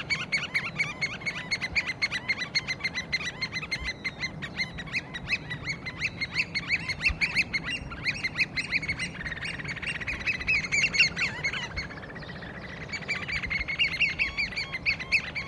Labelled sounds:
Variable Oystercatcher (Haematopus unicolor)
- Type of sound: call